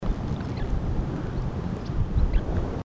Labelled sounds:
Chestnut-collared Longspur (Calcarius ornatus)
- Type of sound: flight call
- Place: Griffith Park (near Los Angeles), Los Angeles County, California, United States
- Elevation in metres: 300
- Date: 2022-10-08 09:00